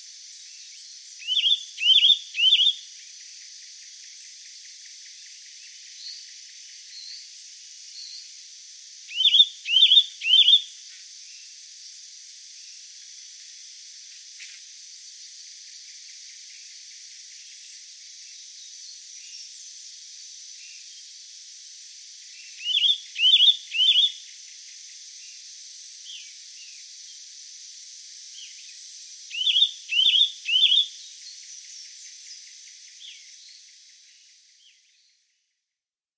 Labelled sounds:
Grey-eyed Greenlet (Hylophilus amaurocephalus)
- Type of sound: song
- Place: Carmo road, Rio de Janeiro, Brazil
- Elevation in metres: 320
- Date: 2015-11-24 12:00